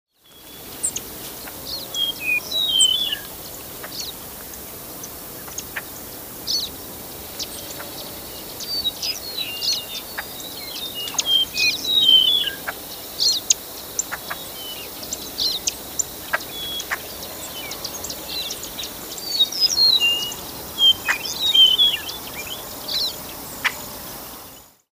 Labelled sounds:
Pine Siskin (Spinus pinus)
- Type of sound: flight call
- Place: River Lakes Conservation Area near Viera, Brevard Co, Florida, United States
- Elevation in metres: 0
- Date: 2016-11-16 07:39
- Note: distant, the nine calls about 1.5 seconds apart, pretty rare around here, my first for Florida